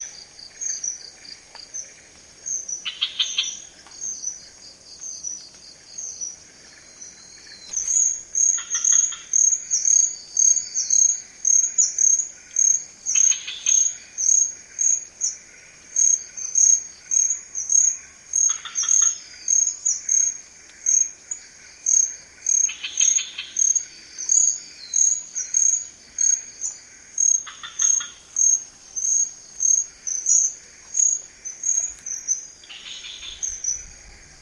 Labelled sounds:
Blue-eared Kingfisher (Alcedo meninting)
- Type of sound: call
- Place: Rainforest Discovery Center, Forest Trail, Sepilok, Sandakan, Sabah, Malaysia
- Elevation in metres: 20
- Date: 2015-01-10 08:00